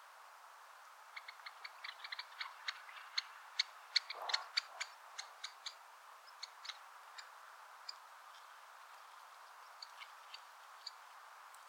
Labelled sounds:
Red-necked Phalarope (Phalaropus lobatus)
- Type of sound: call
- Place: Vadso, Vadsø, Finnmark, Norway
- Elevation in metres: 30
- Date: 2019-08-22 10:00
- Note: I saw some of them on the lake